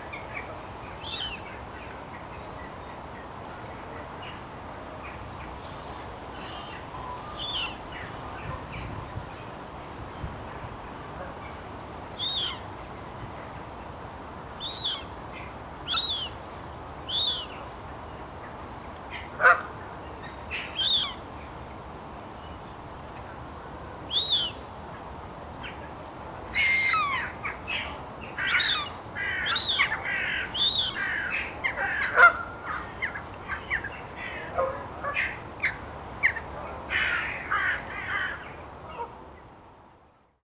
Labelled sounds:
Black-headed Gull (Chroicocephalus ridibundus)
- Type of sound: flight call